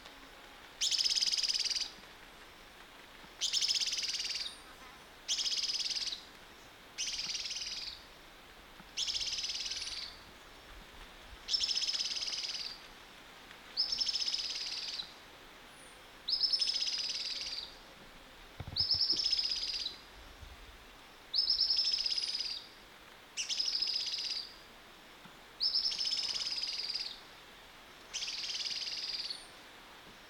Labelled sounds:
White-lored Tyrannulet (Ornithion inerme)
- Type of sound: call
- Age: adult, uncertain
- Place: Ass. San Luis, San Ignacio, José Miguel de Velasco, Santa Cruz Department, Bolivia
- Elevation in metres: 220
- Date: 2021-05-07 12:25